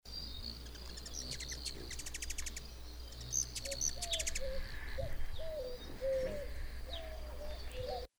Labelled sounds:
Black-chinned Hummingbird (Archilochus alexandri)
- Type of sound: call
- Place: Portal, Arizona, United States
- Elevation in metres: 1400
- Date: 2011-06-30 07:35